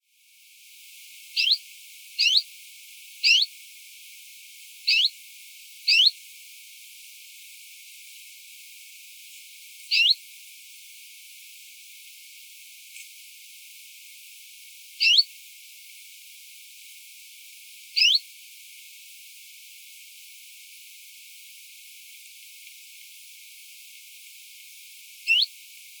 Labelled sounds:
Common Chiffchaff (Phylloscopus collybita)
- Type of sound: call
- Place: Gerichtsweg, Fedderingen, Dithmarschen, Schleswig-Holstein, Germany
- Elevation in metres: 0
- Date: 2013-10-18 16:04
- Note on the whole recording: Sound trapped in bogland with reeds and shrubs